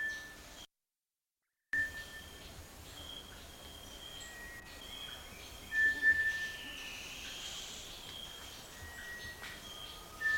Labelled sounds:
Cinereous Tinamou (Crypturellus cinereus)
- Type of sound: song